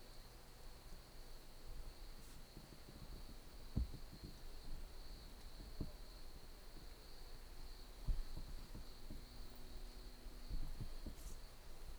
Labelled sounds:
Italian Ornate Bush-cricket (Metaplastes pulchripennis)
- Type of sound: calling song